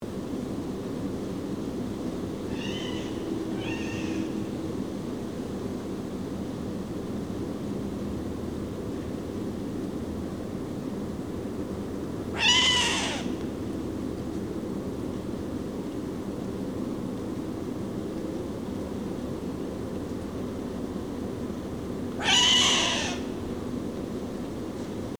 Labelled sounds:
Long-eared Owl (Asio otus)
- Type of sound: call
- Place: Driel, Overbetuwe, Gelderland, Netherlands
- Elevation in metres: 10
- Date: 2019-10-23 23:00